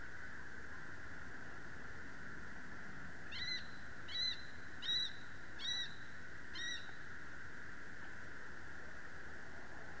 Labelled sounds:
Little Grebe (Tachybaptus ruficollis)
- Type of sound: noctural call
- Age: adult
- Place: Wellerlooi, Bergen, Limburg, Netherlands
- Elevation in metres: 20
- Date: 2023-04-29 21:13